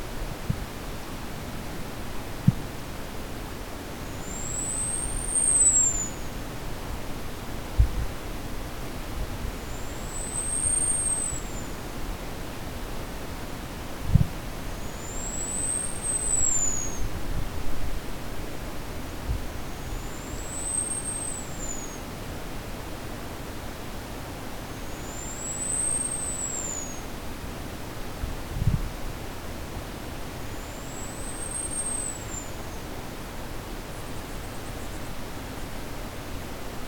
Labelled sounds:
Costa's Hummingbird (Calypte costae)
- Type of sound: song
- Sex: male
- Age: adult
- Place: Finisterra, Pima County, Arizona, United States
- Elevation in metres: 950
- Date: 2023-12-26 08:30
- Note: Trimmed and normalized. Recording in typical suburban habitat